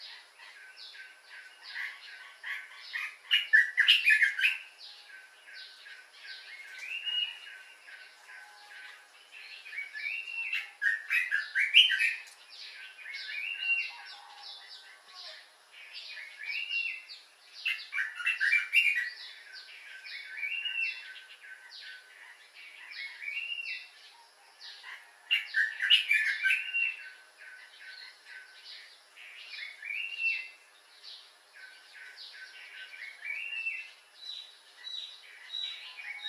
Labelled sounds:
Olive-winged Bulbul (Pycnonotus plumosus)
- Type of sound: song
- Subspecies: plumosus
- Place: Malang Rapat, Bintan Regency, Riau Islands, Indonesia
- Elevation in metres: 0
- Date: 2024-04-08 05:30